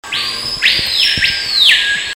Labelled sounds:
Screaming Piha (Lipaugus vociferans)
- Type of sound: song
- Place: Palumeu, Suriname
- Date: 2004-06-10